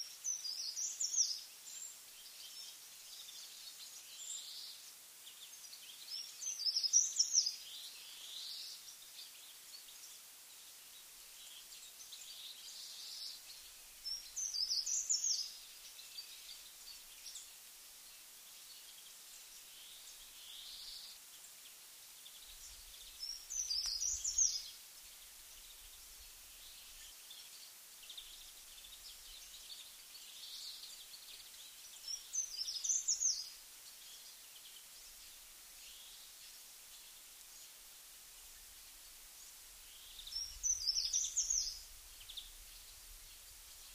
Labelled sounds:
Short-toed Treecreeper (Certhia brachydactyla)